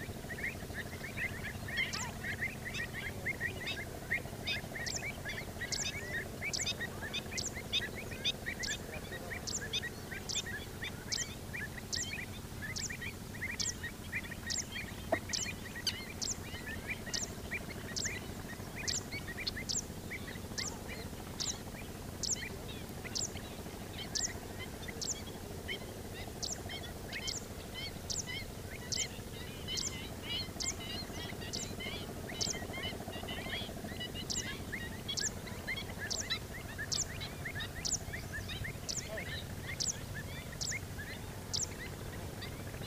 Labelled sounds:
Zitting Cisticola (Cisticola juncidis)
- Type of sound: song